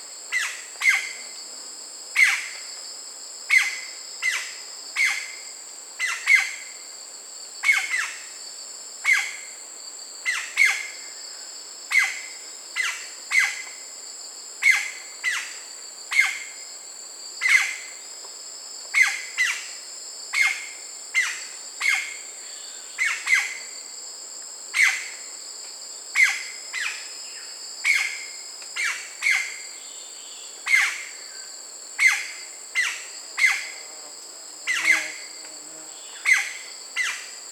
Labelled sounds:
White-bellied Woodpecker (Dryocopus javensis)
- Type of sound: call